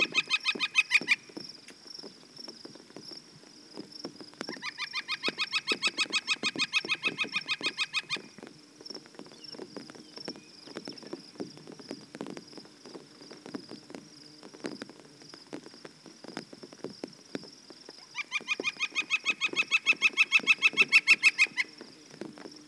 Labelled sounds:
Northern Flicker (Colaptes auratus)